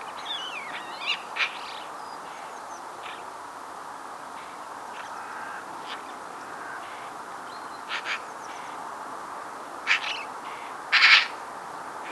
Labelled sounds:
Eurasian Magpie (Pica pica)
- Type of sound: call